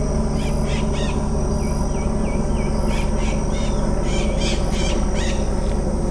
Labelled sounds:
Red-shouldered Macaw (Diopsittaca nobilis)
- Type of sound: call, flight call
- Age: adult
- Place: Araguaína, Tocantins Chácara do Pedro Araujo, Brazil
- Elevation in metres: 220
- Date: 2023-07-11 6:27
- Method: in the hand